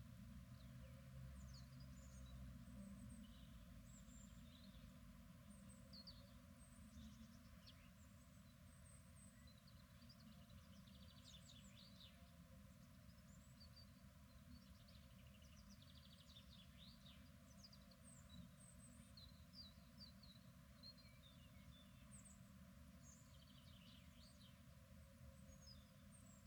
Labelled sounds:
Song Thrush (Turdus philomelos)